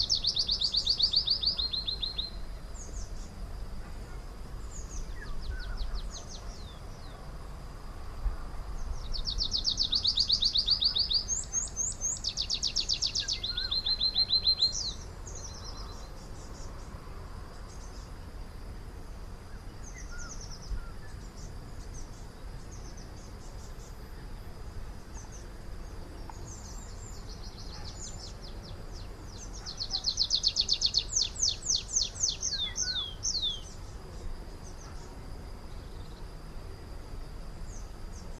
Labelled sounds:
Tree Pipit (Anthus trivialis)
- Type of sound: song